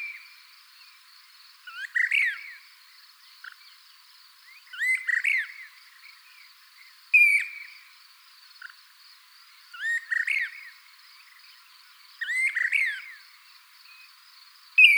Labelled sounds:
Brown-crested Flycatcher (Myiarchus tyrannulus)
- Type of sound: dawn song